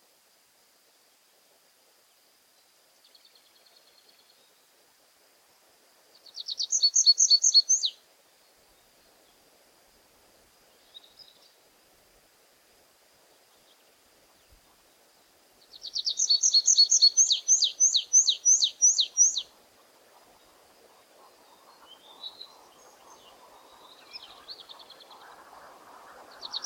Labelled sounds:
Semicollared Flycatcher (Ficedula semitorquata)
- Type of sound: song